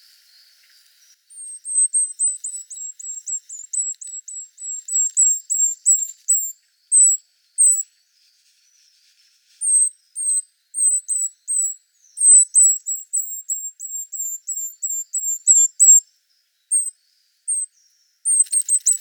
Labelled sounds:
Eurasian Treecreeper (Certhia familiaris)
- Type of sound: call